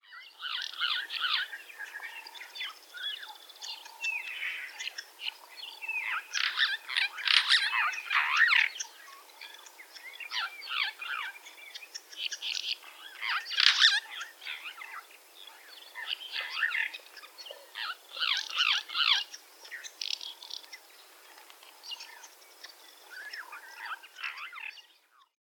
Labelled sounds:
Burchell's Starling (Lamprotornis australis)
- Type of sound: call
- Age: adult, uncertain
- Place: Bophirima, North West, South Africa
- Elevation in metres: 1000
- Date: 2022-04-12 07:30
- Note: Flock calling from tree to tree